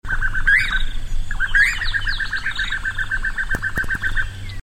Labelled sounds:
Levaillant's Cuckoo (Clamator levaillantii)
- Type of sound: Song
- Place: Nylsvley Nature Reserve, South Africa
- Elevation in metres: 1110
- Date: 2009-12-21 05:59